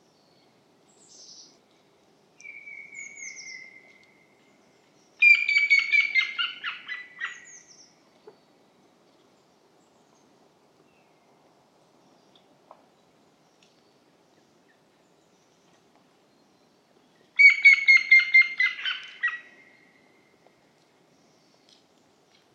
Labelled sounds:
Grey-headed Woodpecker (Picus canus)
- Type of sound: song